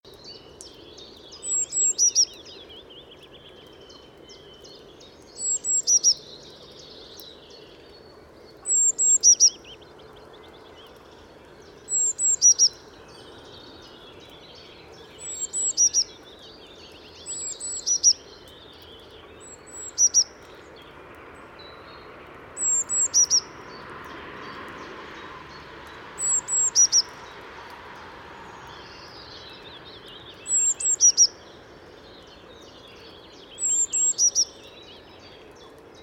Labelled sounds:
Eurasian Blue Tit (Cyanistes caeruleus)
- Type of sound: song
- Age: adult
- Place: Geel, Antwerpen, Vlaanderen, Belgium
- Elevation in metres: 10
- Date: 2020-05-07 09:10